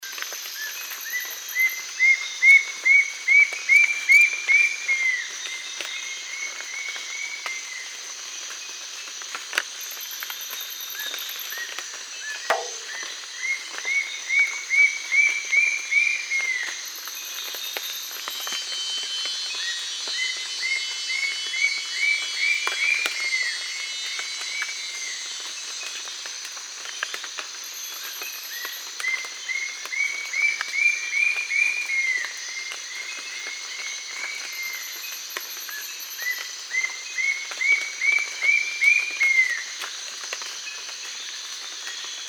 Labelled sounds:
Citron-bellied Attila (Attila citriniventris)
- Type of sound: song
- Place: Rio Javarí, AM. Reserva Natural Palmarí, Brazil
- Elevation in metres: 80
- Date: 2003-09-19 05:52
- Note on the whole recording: Terra firme forest, behind lodge - natural song by two birds